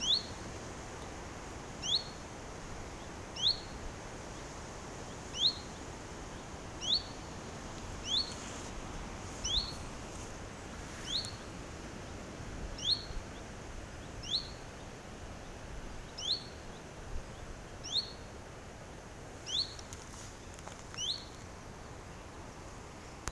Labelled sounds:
Common Chaffinch (Fringilla coelebs)
- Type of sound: call